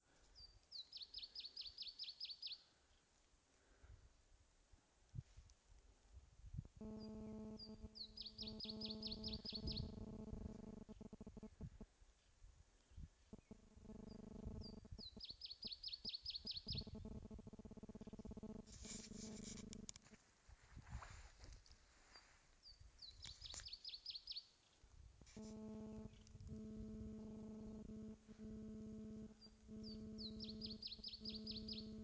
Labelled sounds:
Barratt's Warbler (Bradypterus barratti)
- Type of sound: call
- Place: Ebeneser dam area, Haernertsburg, Limpopo, South Africa
- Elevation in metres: 1300
- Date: 2017-10-18 14:30